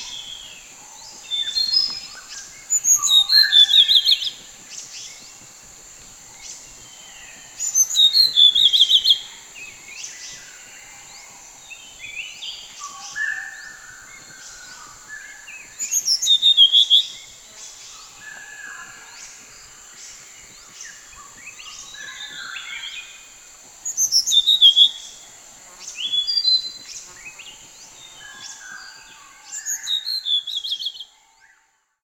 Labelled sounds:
Blue-throated Blue Flycatcher (Cyornis rubeculoides)